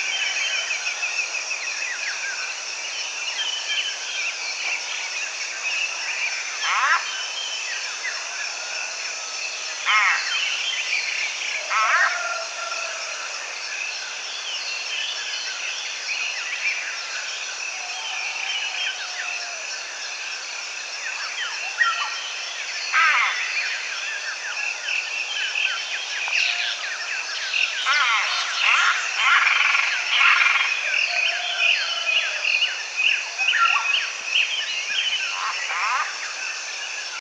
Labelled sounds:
Broad-billed Roller (Eurystomus glaucurus)
- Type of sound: call